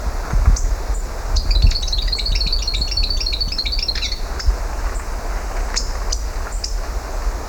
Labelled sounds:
Scarlet-bellied Mountain Tanager (Anisognathus igniventris)
- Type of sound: call, song
- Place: Yanacocha Reserve, Pichincha, Ecuador
- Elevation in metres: 3500
- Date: 1996-11-10